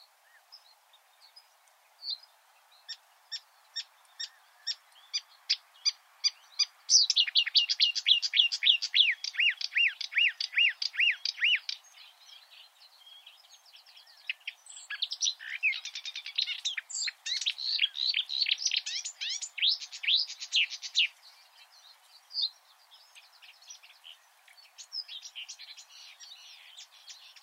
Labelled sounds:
Marsh Warbler (Acrocephalus palustris)
- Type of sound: song